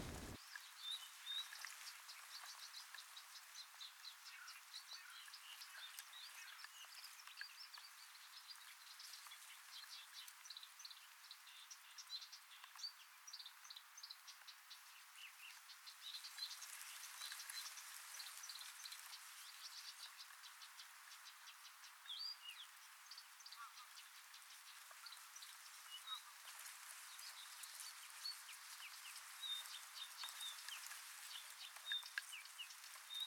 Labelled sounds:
Blyth's Reed Warbler (Acrocephalus dumetorum)
- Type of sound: song
- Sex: male
- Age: adult
- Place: Wassenaar, Wassenaar, Zuid-Holland, Netherlands
- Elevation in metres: 10
- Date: 2020-06-09 14:30